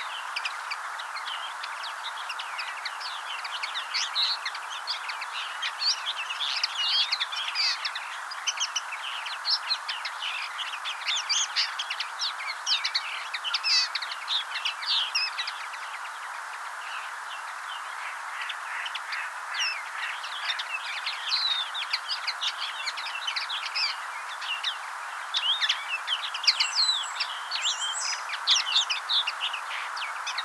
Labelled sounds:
Common Linnet (Linaria cannabina)